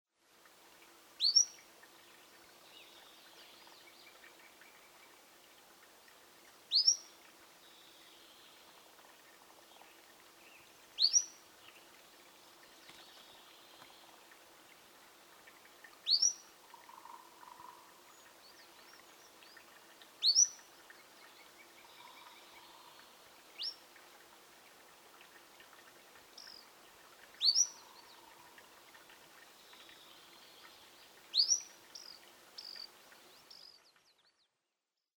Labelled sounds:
Cordilleran Flycatcher (Empidonax occidentalis)
- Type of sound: male position note
- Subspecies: hellmayri
- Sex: male
- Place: Marshall Gulch, Pima Co. Arizona, United States
- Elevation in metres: 2550
- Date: 2011-06-08 09:20